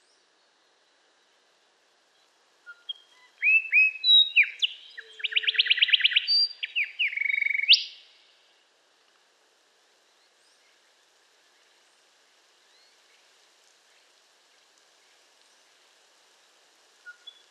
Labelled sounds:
Sinaloa Wren (Thryophilus sinaloa)
- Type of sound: song